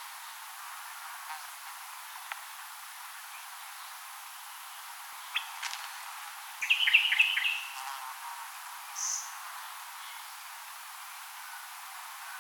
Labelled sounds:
Dark-capped Bulbul (Pycnonotus tricolor)